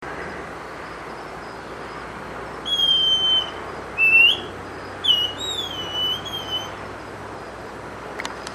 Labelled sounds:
Brown-winged Schiffornis (Schiffornis turdina)
- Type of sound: song
- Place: Ribeirão Cascalheira, Mato Grosso, Brazil
- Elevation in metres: 336
- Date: 2010-05-14 7:30